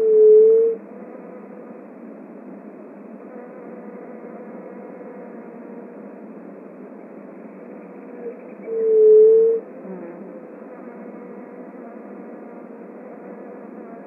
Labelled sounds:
White-tipped Dove (Leptotila verreauxi)
- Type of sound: song